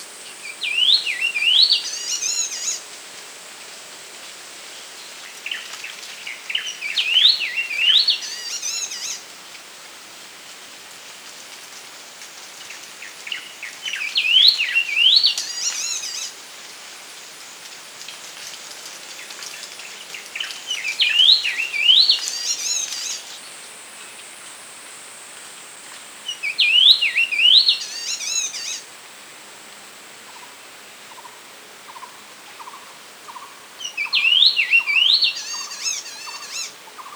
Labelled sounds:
Yunnan Fulvetta (Alcippe fratercula)
- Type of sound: song
- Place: Chiang Mai, Amphoe Mueang Chiang Mai, Chang Wat Chiang Mai, Thailand
- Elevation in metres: 1100
- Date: 1983-02-03 13:30